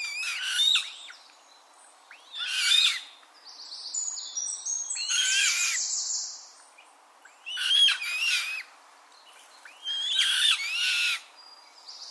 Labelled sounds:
Eurasian Coot (Fulica atra)
- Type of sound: begging call